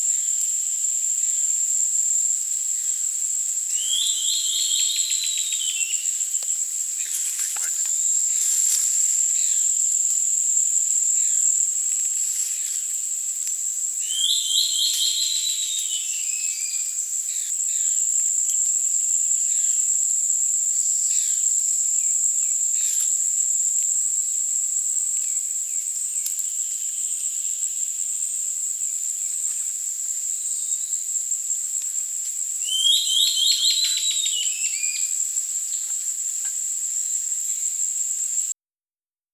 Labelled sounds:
Rufous-throated Antbird (Gymnopithys rufigula)
- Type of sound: song
- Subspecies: rufigula
- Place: Zanderij, Zuid, Para, Suriname
- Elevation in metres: 20
- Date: 2023-02-17 10:00